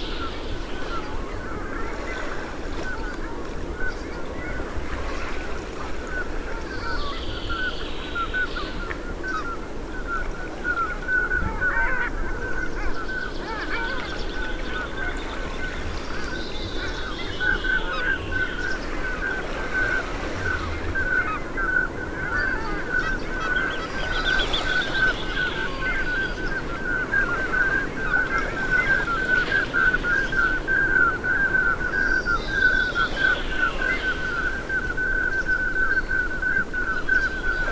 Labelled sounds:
Common Scoter (Melanitta nigra)
- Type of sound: call